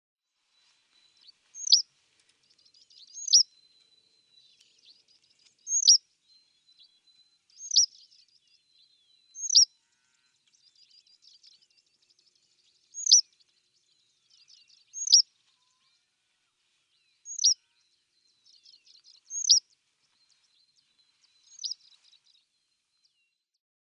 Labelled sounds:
Yellow-breasted Pipit (Anthus chloris)
- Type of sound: song
- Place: Wakkerstroom area, Kwazulu-Natal, South Africa
- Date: 2014-11-06 06:00
- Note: Song perched on the ground, on a little dike